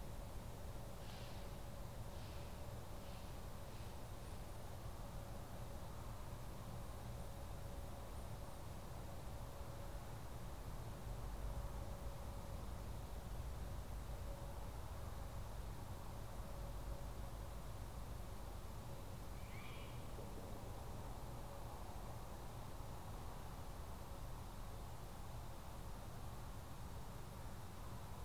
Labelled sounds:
Great Horned Owl (Bubo virginianus)